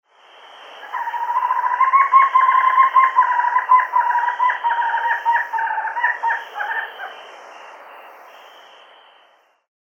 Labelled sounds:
Tropical Screech Owl (Megascops choliba)
- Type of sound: song
- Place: Rincon del Indio, Punta del Este, Maldonado, Uruguay
- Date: 2005-02-19